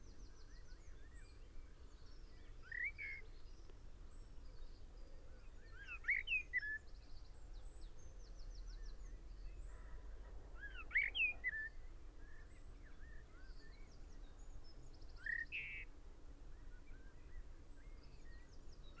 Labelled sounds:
Common Blackbird (Turdus merula)
- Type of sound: song
- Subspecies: merula
- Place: Ryedale District, (near Helperthorpe), North Yorkshire, England, United Kingdom
- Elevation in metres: 80
- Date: 2019-03-19 05:38